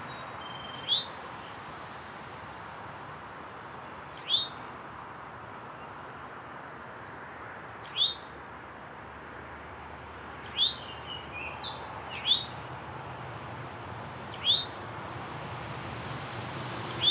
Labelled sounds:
Eastern Towhee (Pipilo erythrophthalmus)